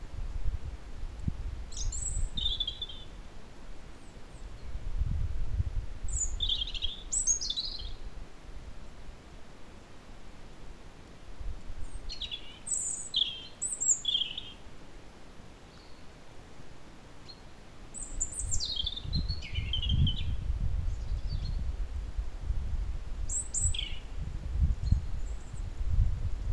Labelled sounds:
European Robin (Erithacus rubecula)
- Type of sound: song
- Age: adult
- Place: San Massimo, Province of Campobasso, Molise, Italy
- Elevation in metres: 1500
- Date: 2023-03-22 11:30